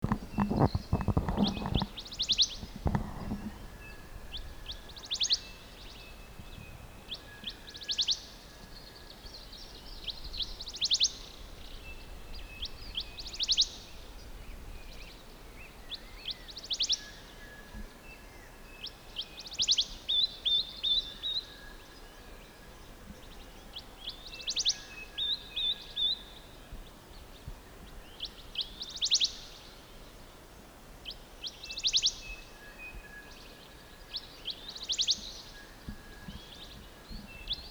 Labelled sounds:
Wailing Cisticola (Cisticola lais)
- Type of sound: call
- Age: adult
- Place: Bo-Rhebokvlei, Haernersburg, Limpopo, South Africa
- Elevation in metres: 1600
- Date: 2021-02-25 11:30